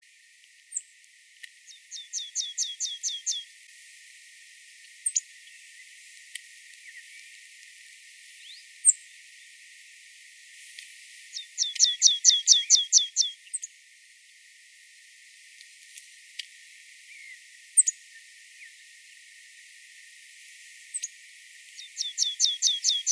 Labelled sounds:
White-capped Bunting (Emberiza stewarti)
- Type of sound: song
- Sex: male
- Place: Tulkibas, South Kazakhstan, Kazakhstan
- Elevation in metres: 1900
- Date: 2014-05-14 06:00